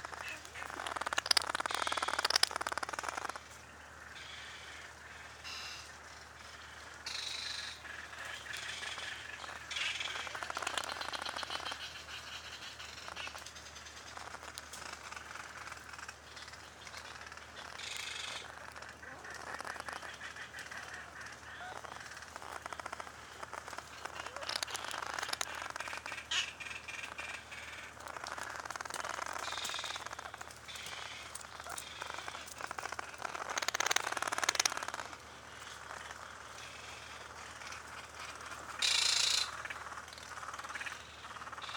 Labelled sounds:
Black Noddy (Anous minutus)
- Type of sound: call